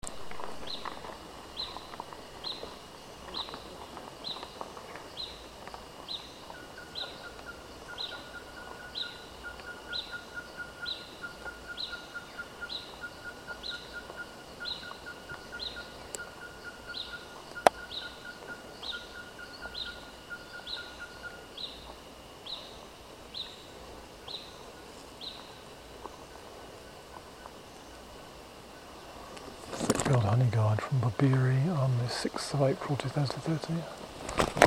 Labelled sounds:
Thick-billed Honeyguide (Indicator conirostris)
- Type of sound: call
- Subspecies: ussheri
- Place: Bobiri Butterfly Reserve, Ghana
- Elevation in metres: 220
- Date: 2013-04-06 11:00
- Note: Compare with Least Honeyguide singing at same site a year later